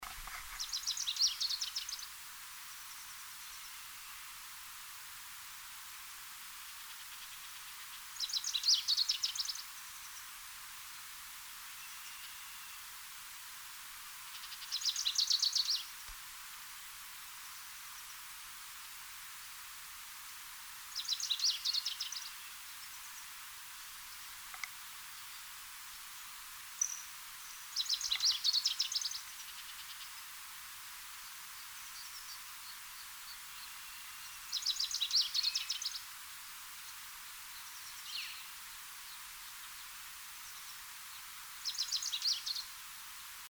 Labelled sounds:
Rufous-crowned Sparrow (Aimophila ruficeps)
- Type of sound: song
- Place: South Fork, Portal, Arizona, United States
- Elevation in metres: 1600
- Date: 2016-08-17 07:30